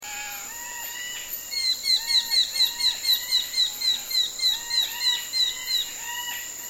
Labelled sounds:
White-mantled Kingfisher (Todiramphus albonotatus)
- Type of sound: song
- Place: New Britain, Papua New Guinea